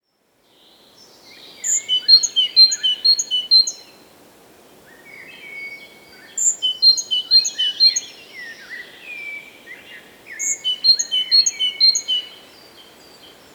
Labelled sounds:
Great Tit (Parus major)
- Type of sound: song
- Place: Sipoonkorpi, Sipoo, Uusimaa, Finland
- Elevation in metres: 40
- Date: 2021-06-14 08:40